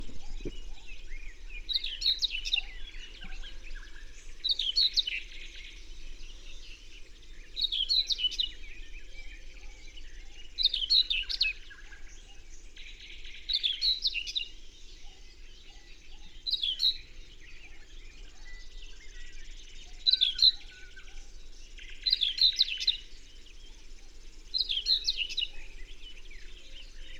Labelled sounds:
Common Whitethroat (Curruca communis)
- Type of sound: song
- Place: Gmina Białowieża (near Białowieża), Hajnówka County, Podlaskie Voivodeship, Poland
- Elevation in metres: 150
- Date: 2014-05-15 05:06